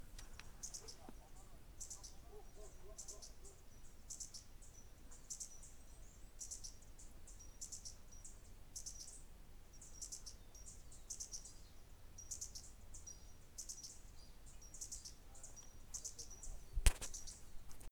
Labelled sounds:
Lesser Violetear (Colibri cyanotus)
- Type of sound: call
- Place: San Sebastián de La Castellana, municipio El Retiro, departamento de Antioquia, Colombia
- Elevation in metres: 2800
- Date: 2013-10-26 07:56